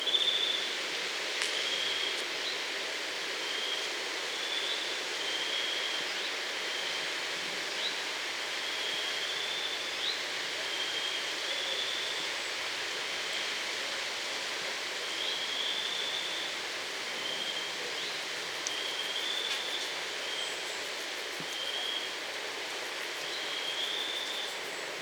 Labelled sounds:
European Greenfinch (Chloris chloris)
- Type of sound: juvenile trill
- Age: juvenile
- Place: Moisson, Yvelines, Île-de-France, France
- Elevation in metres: 30
- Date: 2019-07-13 07:00